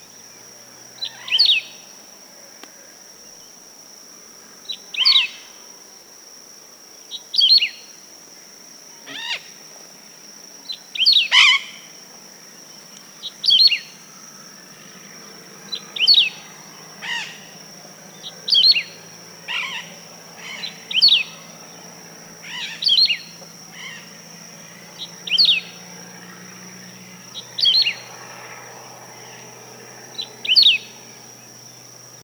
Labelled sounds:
Wedge-tailed Grass Finch (Emberizoides herbicola)
- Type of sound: canto